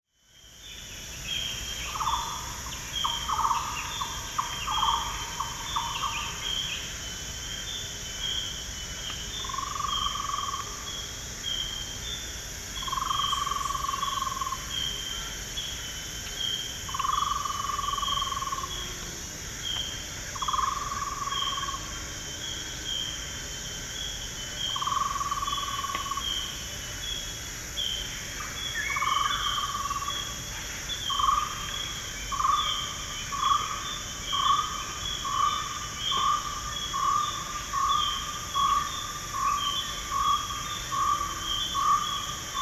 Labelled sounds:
Yellow-crowned Barbet (Psilopogon henricii)
- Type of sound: call, song
- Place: Mountain Lodge, Tawau Hills, Sabah, Borneo, Malaysia
- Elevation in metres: 700
- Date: 2019-09-06 16:30